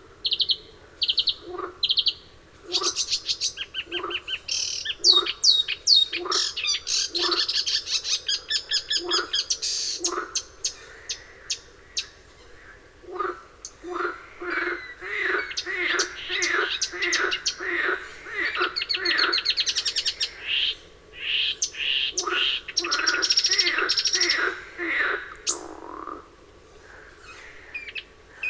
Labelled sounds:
Marsh Warbler (Acrocephalus palustris)
- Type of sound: song